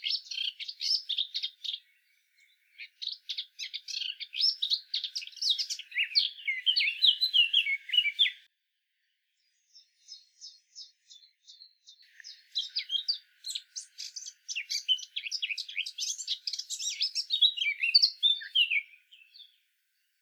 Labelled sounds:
Eurasian Blackcap (Sylvia atricapilla)
- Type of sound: song